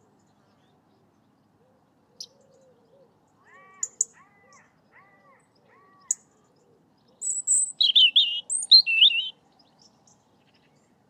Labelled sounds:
European Robin (Erithacus rubecula)